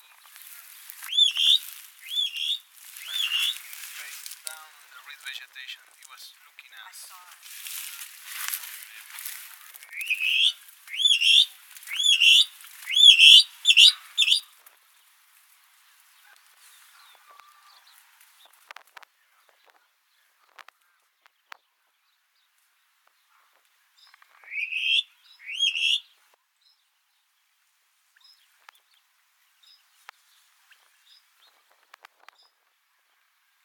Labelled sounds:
Plumbeous Rail (Pardirallus sanguinolentus)
- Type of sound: call